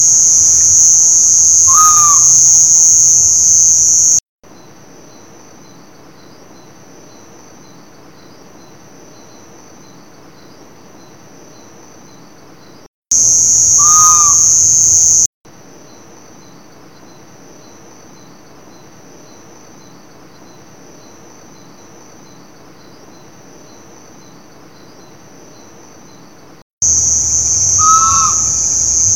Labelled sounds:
Spectacled Owl (Pulsatrix perspicillata)
- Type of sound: call
- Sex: female
- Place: San Ramón, Provincia de Alajuela, Costa Rica
- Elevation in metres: 320
- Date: 2017-12-12 19:00